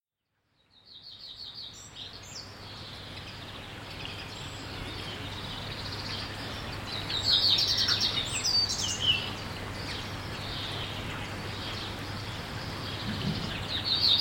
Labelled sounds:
Common Redstart (Phoenicurus phoenicurus)
- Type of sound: song
- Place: Berlin, Berlin, Germany
- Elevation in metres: 70
- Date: 2004-04-27 00:00